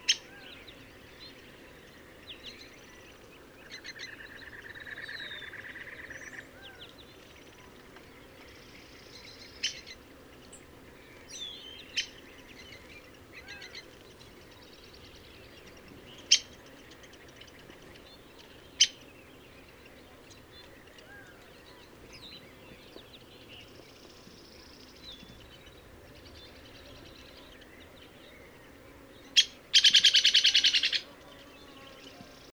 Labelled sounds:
Ladder-backed Woodpecker (Dryobates scalaris)
- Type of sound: call